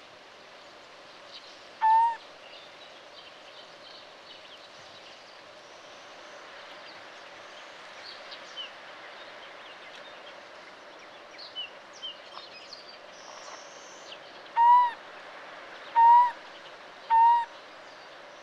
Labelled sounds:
Vieillot's Barbet (Lybius vieilloti)
- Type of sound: call